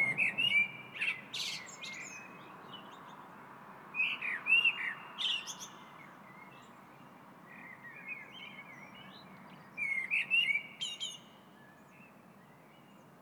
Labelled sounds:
Common Blackbird (Turdus merula)